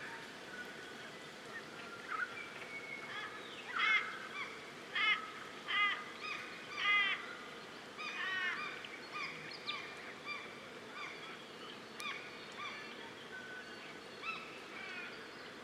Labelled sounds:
Noisy Friarbird (Philemon corniculatus)